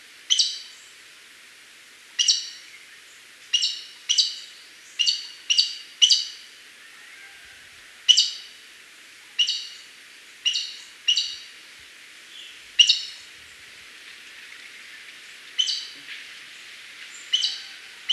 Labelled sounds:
Black-necked Aracari (Pteroglossus aracari)
- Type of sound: call